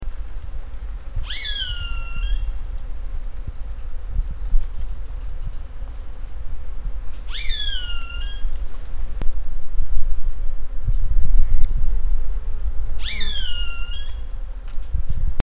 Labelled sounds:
Roadside Hawk (Rupornis magnirostris)
- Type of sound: call?
- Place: Finca Costa Rica, Amalfi, Antioquia, Colombia
- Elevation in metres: 1800
- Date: 2008-02-07 10:40
- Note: Bird not seen, id by Dan Lane